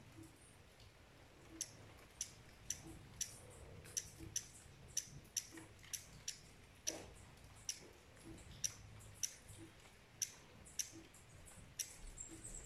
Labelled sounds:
Flame-throated Sunangel (Heliangelus micraster)
- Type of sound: call
- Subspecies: micraster
- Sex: male
- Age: adult
- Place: Reserva Tapichalaca (Casa Simpson), Palanda, Provincia de Zamora Chinchipe, Ecuador
- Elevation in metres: 2500
- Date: 2020-01-15 08:00
- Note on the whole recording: Recorded at ~1 meter using a Huawei P20 Mate Lite. Edited a bit using Audacity 2.3.3